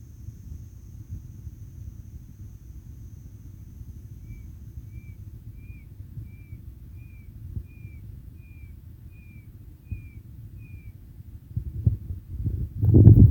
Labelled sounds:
Brushland Tinamou (Nothoprocta cinerascens)
- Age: adult
- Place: Santurce, Argentina, San Cristóbal, Santa Fe
- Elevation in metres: 70
- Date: 2020-12-28 10:00